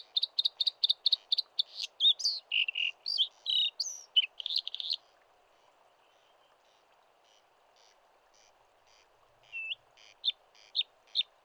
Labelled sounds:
Bluethroat (Luscinia svecica)
- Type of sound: song